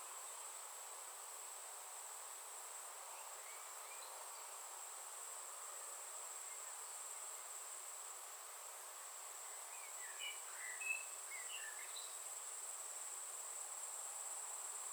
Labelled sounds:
Common Blackbird (Turdus merula)